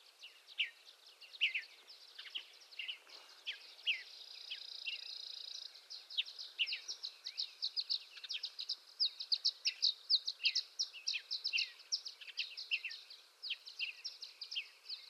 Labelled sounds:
Violet-green Swallow (Tachycineta thalassina)
- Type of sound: dawn song